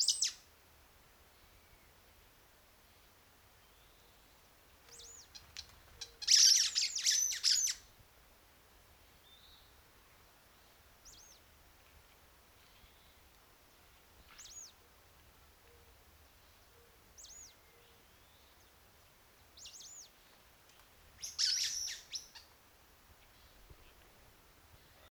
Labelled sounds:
Sulphur-bellied Flycatcher (Myiodynastes luteiventris)
- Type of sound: call